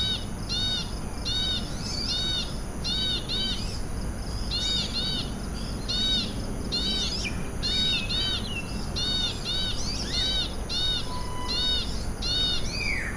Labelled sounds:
Yellow-bellied Prinia (Prinia flaviventris)
- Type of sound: call